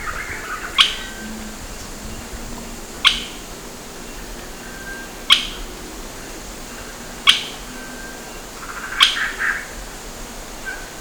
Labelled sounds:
African Goshawk (Accipiter tachiro)
- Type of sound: song
- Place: Massingini NaturalForestReserve_Magharibi, Mjini Magharibi Region_Zanzibar, Tanzania
- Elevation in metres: 110
- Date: 2021-01-26 08:57